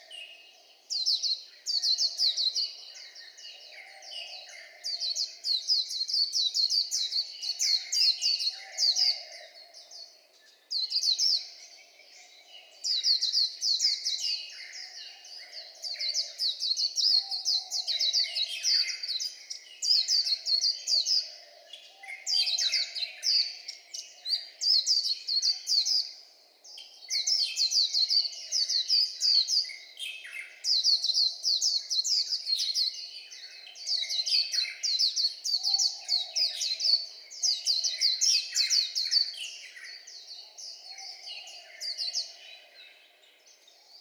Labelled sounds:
Swinhoe's White-eye (Zosterops simplex)
- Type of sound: dawn song